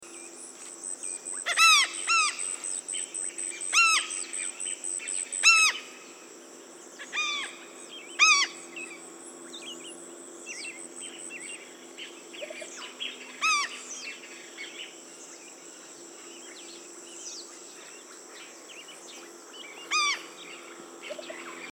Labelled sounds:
Large-billed Tern (Phaetusa simplex)
- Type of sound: flight call
- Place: Peninsula Atalaya, Ucayali Region, Peru
- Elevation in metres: 220
- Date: 2013-09-26 17:03
- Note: Two birds flying briefly above us. Highpass 300Hz, volume up